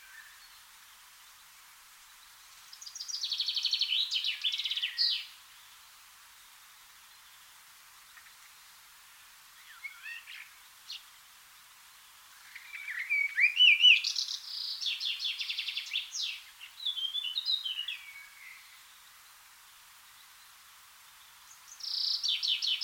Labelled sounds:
Common Chaffinch (Fringilla coelebs)
- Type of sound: song